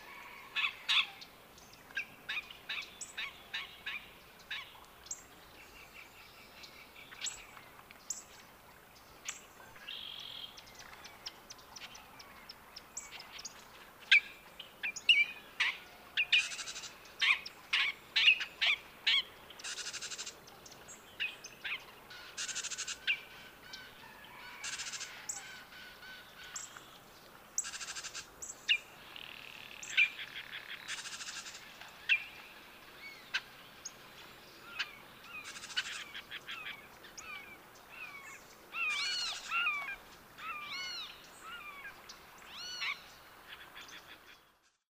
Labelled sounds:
Altamira Oriole (Icterus gularis)